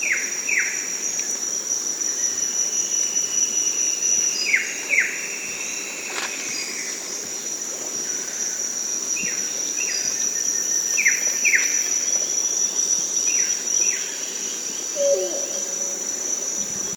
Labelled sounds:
Zigzag Heron (Zebrilus undulatus)
- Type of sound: song